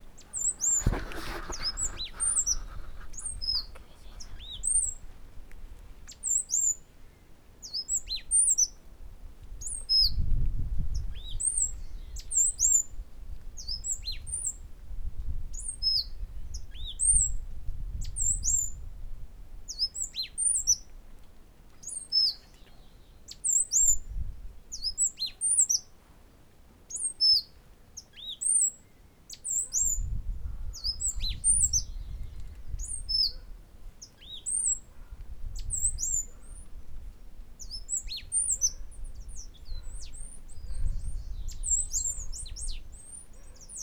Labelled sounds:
Grey-browed Brushfinch (Arremon assimilis)
- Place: Bello, Antioquia, Colombia
- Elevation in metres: 3100
- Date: 2024-02-07 10:30